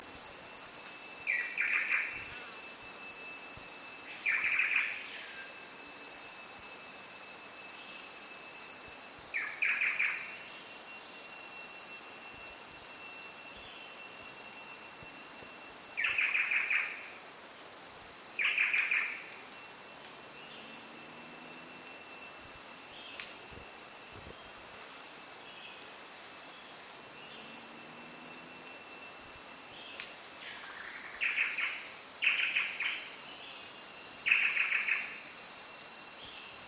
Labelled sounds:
Blue-backed Manakin (Chiroxiphia pareola)
- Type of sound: call
- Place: Matoury, Sentier de La Mirande, French Guiana
- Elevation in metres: 20
- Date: 2016-08-08 11:00